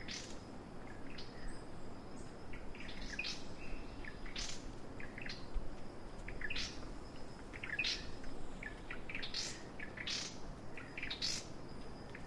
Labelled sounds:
Grey-breasted Wood Wren (Henicorhina leucophrys)
- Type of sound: call